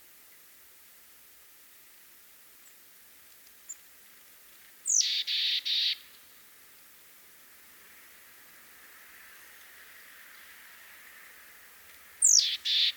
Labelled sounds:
Mexican Chickadee (Poecile sclateri)
- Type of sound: call